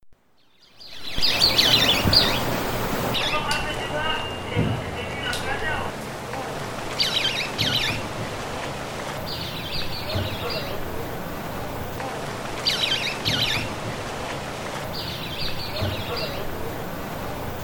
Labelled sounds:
Social Flycatcher (Myiozetetes similis)
- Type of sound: call
- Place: Barro Colorado Island, Colon province, Panama
- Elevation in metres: 0